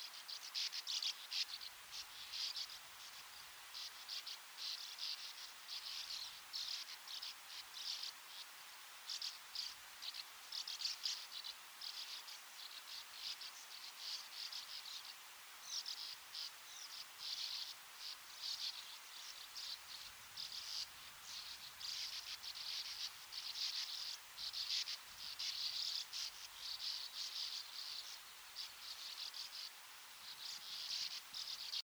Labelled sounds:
Sand Martin (Riparia riparia)